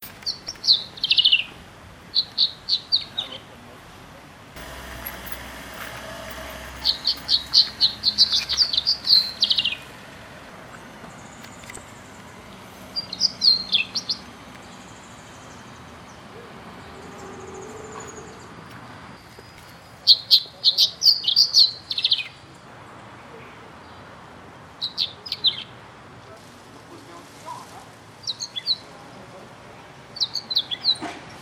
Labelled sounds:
Brown-chested Martin (Progne tapera)
- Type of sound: song
- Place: Setor Samambaia, mata seca, perto da UFG-Agronomia, Goiânia-Goiás, Brazil
- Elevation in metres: 750
- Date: 2021-05-03 9:49